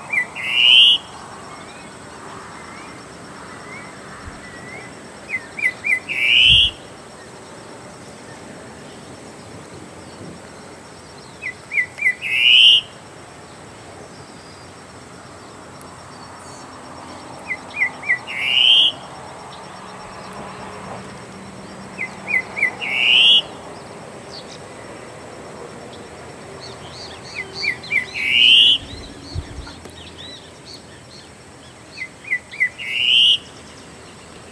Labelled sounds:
Blue-grey Saltator (Saltator coerulescens)
- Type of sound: song